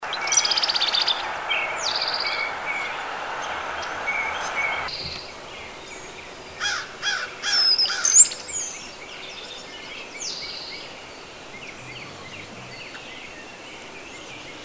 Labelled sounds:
Brown-headed Cowbird (Molothrus ater)
- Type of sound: call, song
- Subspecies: ater
- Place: Knoxville, Tennessee, United States
- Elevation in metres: 100
- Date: 2009-04-14